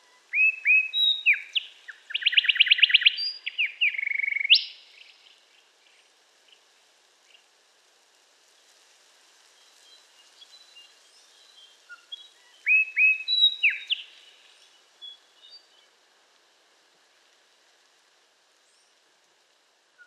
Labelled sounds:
Sinaloa Wren (Thryophilus sinaloa)
- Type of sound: song